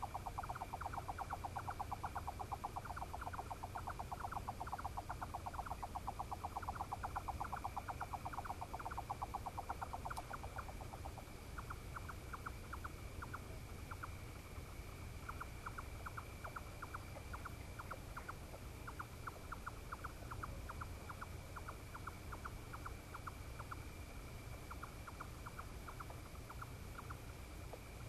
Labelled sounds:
Red-necked Nightjar (Caprimulgus ruficollis)